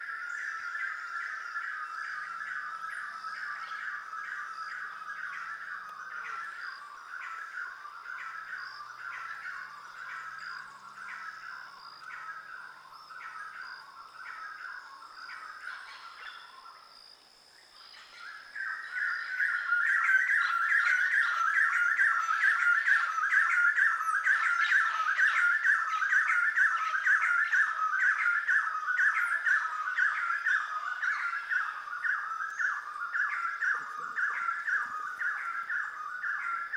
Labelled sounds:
Black-breasted Wood Quail (Odontophorus leucolaemus)
- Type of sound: song
- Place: Heredia Province, Costa Rica
- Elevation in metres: 1100
- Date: 2018-11-28 07:00
- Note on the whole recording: Two birds singing in the forest near the road toward the Park Braulio Carrillo. I was with the owner of the Albergue of Socorro. Not edited record, ME66 & ZOOM H5